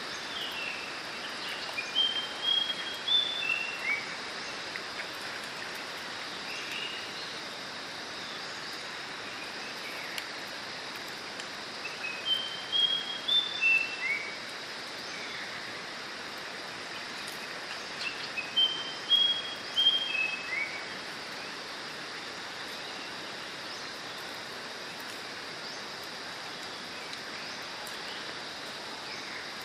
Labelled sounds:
White-browed Fantail (Rhipidura aureola)
- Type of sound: song
- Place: Bardiya, Babai Valley, Nepal
- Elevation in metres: 200
- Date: 2015-05-28 14:00